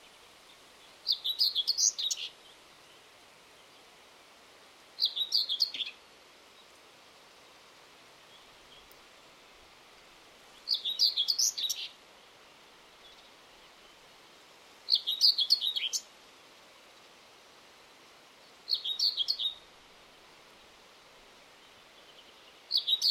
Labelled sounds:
Common Whitethroat (Curruca communis)
- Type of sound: song